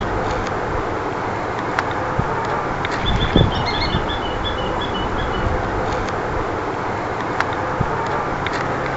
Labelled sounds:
White-whiskered Spinetail (Synallaxis candei)
- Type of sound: call, song
- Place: Jiménez, Lara, Venezuela
- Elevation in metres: 750
- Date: 2011-03-18 12:00